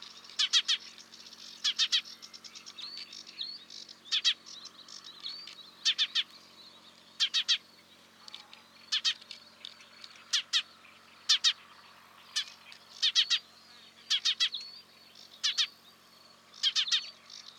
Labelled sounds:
Eurasian Tree Sparrow (Passer montanus)
- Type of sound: call